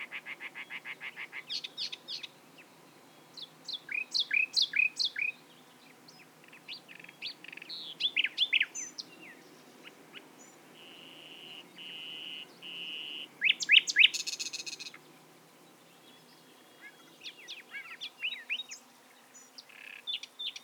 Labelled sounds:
Common Nightingale (Luscinia megarhynchos)
- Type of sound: song